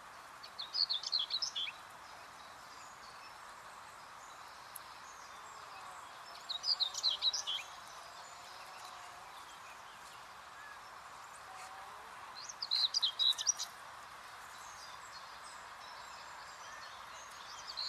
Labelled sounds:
Common Whitethroat (Curruca communis)